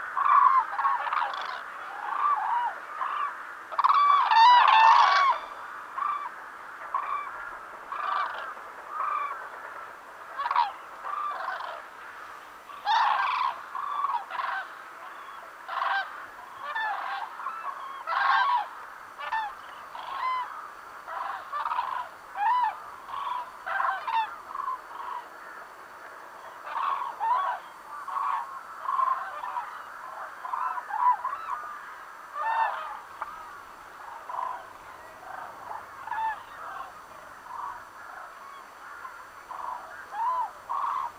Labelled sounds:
Black-necked Crane (Grus nigricollis)
- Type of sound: flight call